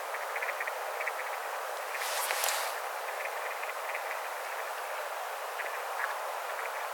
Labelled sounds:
American Black Duck (Anas rubripes)
- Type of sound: flight call
- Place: Sandy Hook, Monmouth Co., NJ, United States
- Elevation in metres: 0
- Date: 2021-11-25 07:00